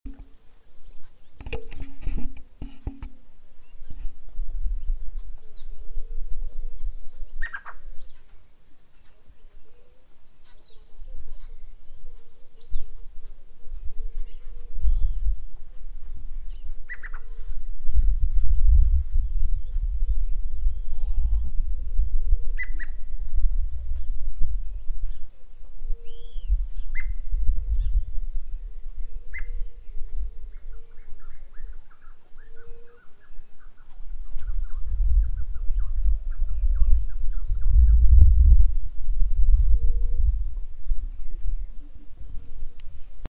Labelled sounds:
Bicolored Wren (Campylorhynchus griseus)
- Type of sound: call
- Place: San Vicente de Chucurí, Santander, Colombia
- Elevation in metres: 1600
- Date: 2015-01-23 06:00